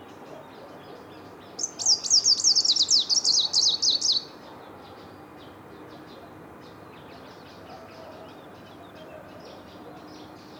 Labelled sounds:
Greenish Warbler (Phylloscopus trochiloides)
- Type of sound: song